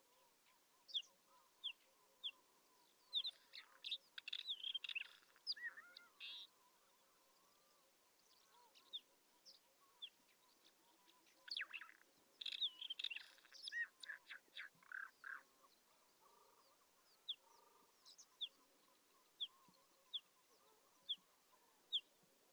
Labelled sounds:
Isabelline Wheatear (Oenanthe isabellina)
- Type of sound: song